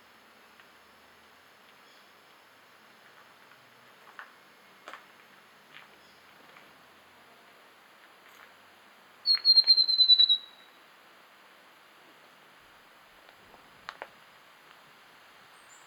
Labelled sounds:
Grey-throated Babbler (Stachyris nigriceps)
- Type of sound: song